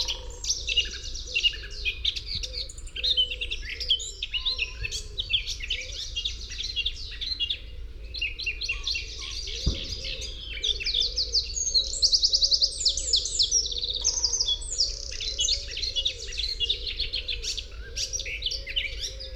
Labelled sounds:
Eurasian Blackcap (Sylvia atricapilla)
- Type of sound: song